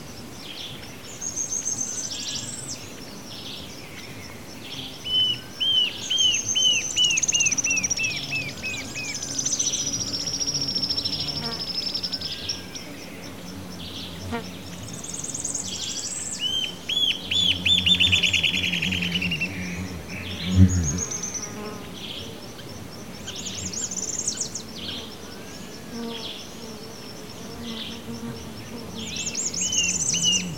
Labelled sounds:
Narrow-billed Woodcreeper (Lepidocolaptes angustirostris)
- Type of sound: song